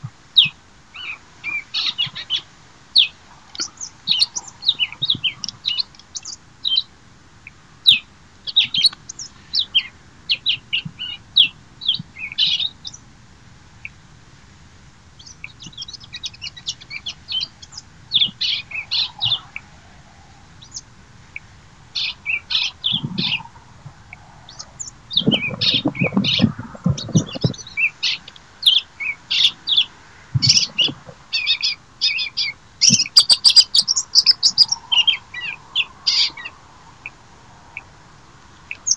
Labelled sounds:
Amethyst Sunbird (Chalcomitra amethystina)
- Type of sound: call